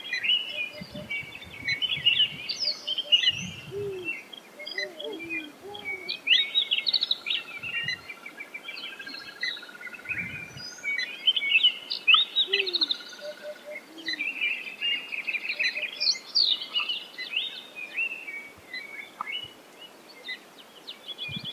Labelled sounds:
Spotted Eagle-Owl (Bubo africanus)
- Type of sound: call, song
- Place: Klerksdorp, Southern DC, North West, South Africa
- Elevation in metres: 1400
- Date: 2018-10-14 05:30
- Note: Male and female calling from a low hill covered with bushes